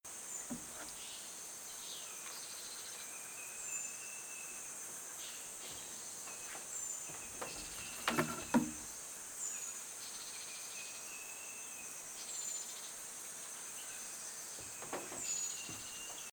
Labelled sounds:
Olivaceous Flycatcher (Muscicapa olivascens)
- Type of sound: call
- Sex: male
- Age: adult
- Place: Lobeke National park, Petite Savana, platform, Cameroon
- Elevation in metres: 420
- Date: 2019-03-14 10:30
- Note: Same male as XC530182, just a few minutes later